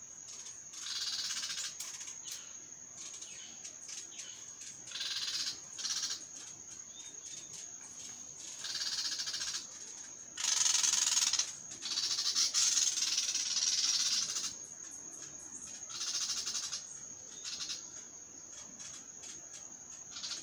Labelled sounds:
Bay Wren (Cantorchilus nigricapillus)
- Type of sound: call